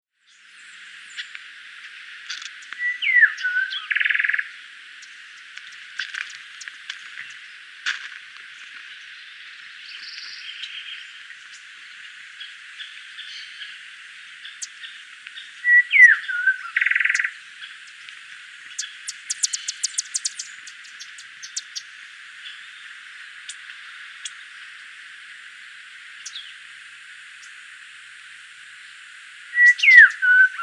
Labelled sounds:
Black-throated Wren (Pheugopedius atrogularis)
- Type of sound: song
- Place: La Selva biological station, Heredia, Costa Rica
- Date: 2010-03-14 11:10
- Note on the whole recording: (Background: Golden-hooded Tanager)